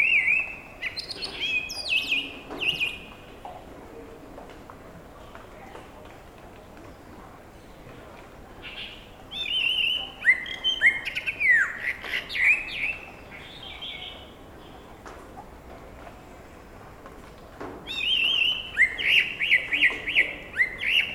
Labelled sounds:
Chinese Blackbird (Turdus mandarinus)
- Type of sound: song